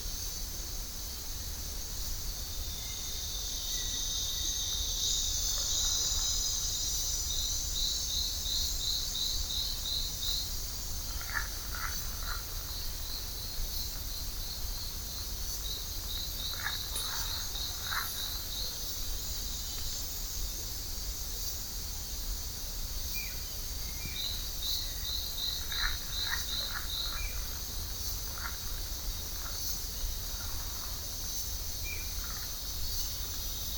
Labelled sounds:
Pheasant Cuckoo (Dromococcyx phasianellus)
- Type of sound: call
- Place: Pipeline Road, Soberania NP, Panama
- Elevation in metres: 70
- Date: 2017-07-03 09:53
- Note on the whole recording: Guttural calls and clicks as the bird crouched and displayed on the ground about 5 m from me. Background sounds include insects and striped rocket frogs